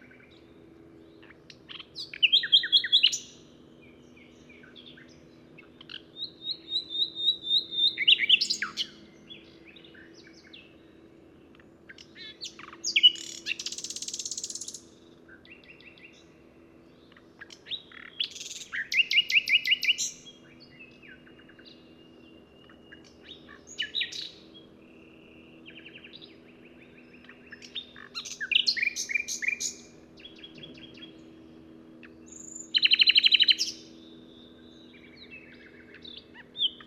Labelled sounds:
Common Nightingale (Luscinia megarhynchos)
- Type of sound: song